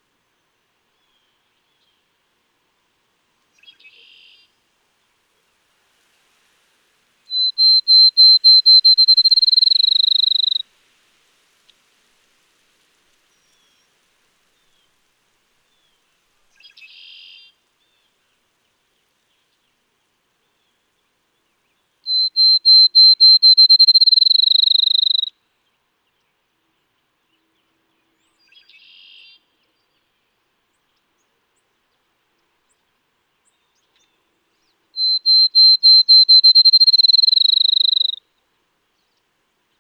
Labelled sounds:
Field Sparrow (Spizella pusilla)
- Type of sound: song